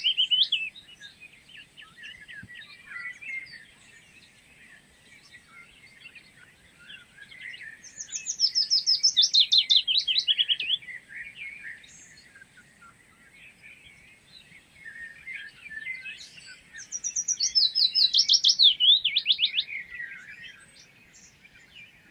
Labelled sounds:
Willow Warbler (Phylloscopus trochilus)
- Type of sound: song